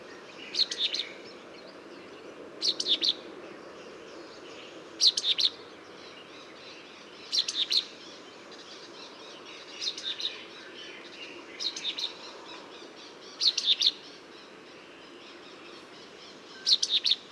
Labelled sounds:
Black Bulbul (Hypsipetes leucocephalus)
- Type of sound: call
- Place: Jiji Wuchang Temple, Taiwan
- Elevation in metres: 240
- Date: 2020-10-29 07:30